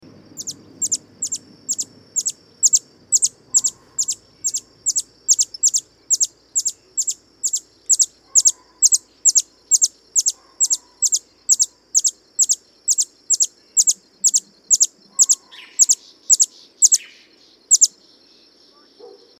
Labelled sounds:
Planalto Hermit (Phaethornis pretrei)
- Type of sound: song
- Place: Road just before entrance Itatiaia NP, Brazil
- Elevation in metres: 700
- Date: 2010-08-29 16:19